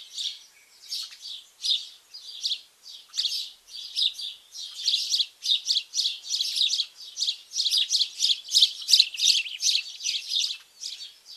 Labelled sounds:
House Sparrow (Passer domesticus)